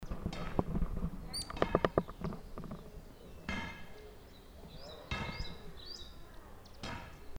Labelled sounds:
Giant Hummingbird (Patagona gigas)
- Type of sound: call
- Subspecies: peruviana
- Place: Yavi, Jujuy, Argentina
- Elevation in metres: 3500
- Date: 2012-02-14 10:00